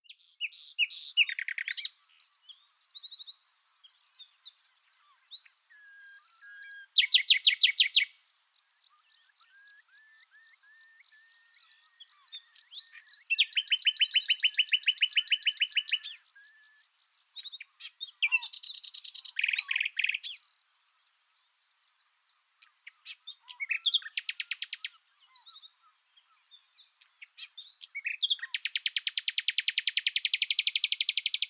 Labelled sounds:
Common Nightingale (Luscinia megarhynchos)
- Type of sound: song
- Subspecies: megarhynchos
- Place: De Tuintjes, Eierlandse Duinen, Texel, Noord-Holland, Netherlands
- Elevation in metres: 0
- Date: 2020-06-02 06:00
- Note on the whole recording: territorial bird